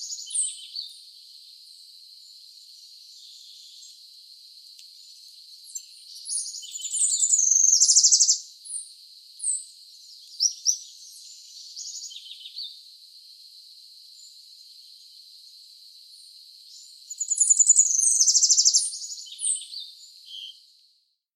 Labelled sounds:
Tropical Parula (Setophaga pitiayumi)
- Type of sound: song